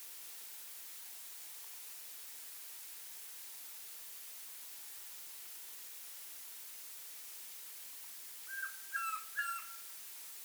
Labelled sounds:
Rusty-tinged Antpitta (Grallaria przewalskii)
- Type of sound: song